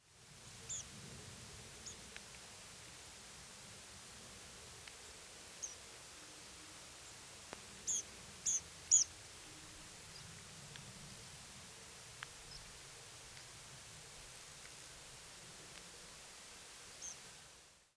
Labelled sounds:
Tree Pipit (Anthus trivialis)
- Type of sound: flight call
- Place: Trizac, Cantal, Auvergne-Rhône-Alpes, France
- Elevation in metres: 1300
- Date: 2017-09-16 07:05
- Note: Migration. High-pass filtered (500Hz, 12dB)